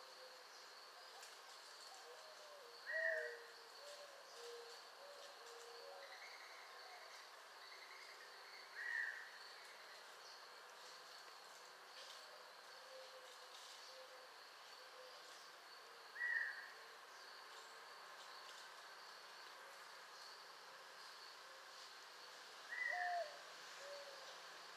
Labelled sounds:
Gambel's Quail (Callipepla gambelii)
- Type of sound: call